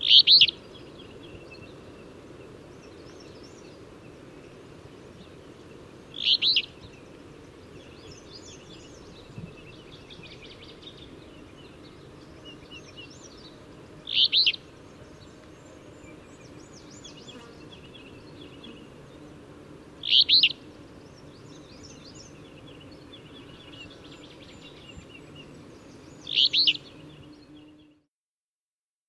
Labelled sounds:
Alder Flycatcher (Empidonax alnorum)
- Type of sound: song